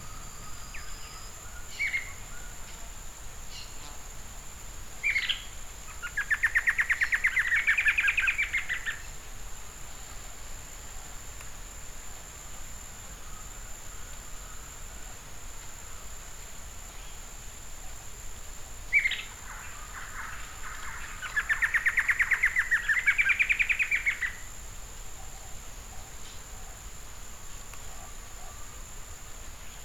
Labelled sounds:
Large-billed Antwren (Herpsilochmus longirostris)
- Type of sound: song